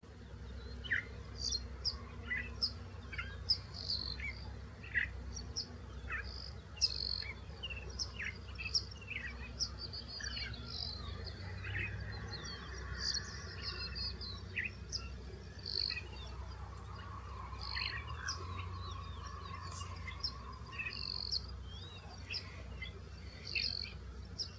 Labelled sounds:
Basra Reed Warbler (Acrocephalus griseldis)
- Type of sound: song
- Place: Riyadh, Riyadh Province, Saudi Arabia
- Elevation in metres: 480
- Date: 2018-05-19 09:00